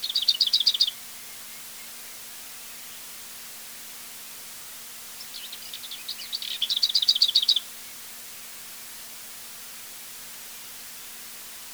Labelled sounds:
Lesser Whitethroat (Curruca curruca)
- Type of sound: song